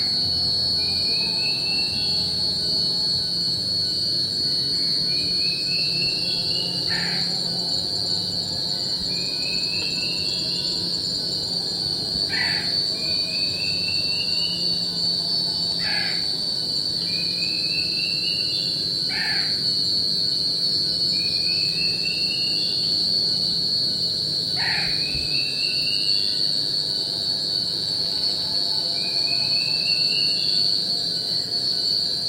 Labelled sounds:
Square-tailed Drongo-Cuckoo (Surniculus lugubris)
- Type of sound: song
- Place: Carita, Kabupaten Pandeglang, Banten, Indonesia
- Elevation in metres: 10
- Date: 2015-05-16 17:00